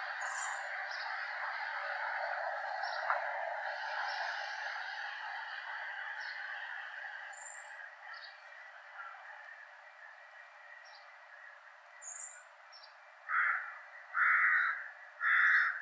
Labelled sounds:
Common Blackbird (Turdus merula)